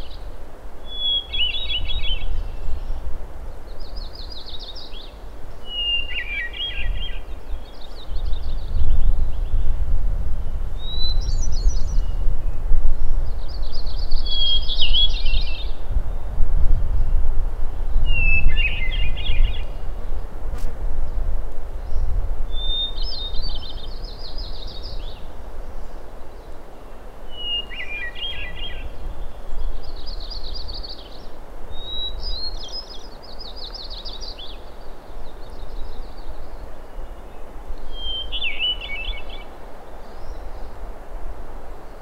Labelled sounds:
Hermit Thrush (Catharus guttatus)
- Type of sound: song